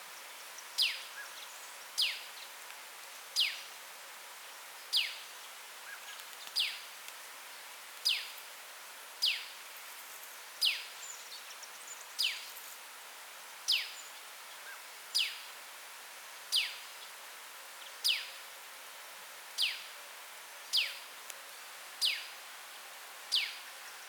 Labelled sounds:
Black-backed Puffback (Dryoscopus cubla)
- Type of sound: call
- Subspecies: nairobiensis
- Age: adult
- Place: Rojewero Camp Site, Meru National Park, Meu County, Kenya
- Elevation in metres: 550
- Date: 2024-03-06 11:00
- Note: Bird calling in riverine forest. Recording amplified, river sound below 350 kHz removed, and high pass filter applied using Audacity